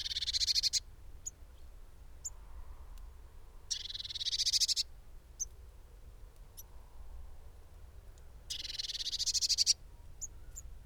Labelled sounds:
Eurasian Blue Tit (Cyanistes caeruleus)
- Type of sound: call